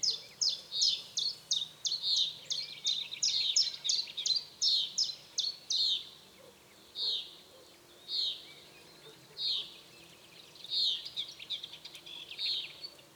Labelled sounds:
Common Chiffchaff (Phylloscopus collybita)
- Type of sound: song